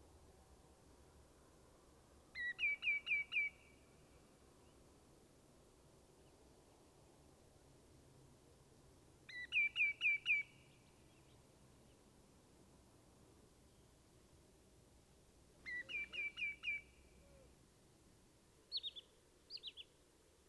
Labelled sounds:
Common Greenshank (Tringa nebularia)